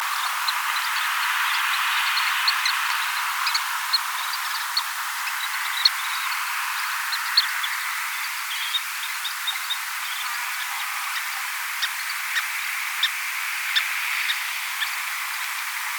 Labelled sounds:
Kentish Plover (Charadrius alexandrinus)
- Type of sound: call, flight call
- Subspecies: alexandrinus
- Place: Lady's Mile, Akrotiri, Limassol, Cyprus
- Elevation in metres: 0
- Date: 2016-07-27 08:30
- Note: calls of a flock of birds in flight and on the ground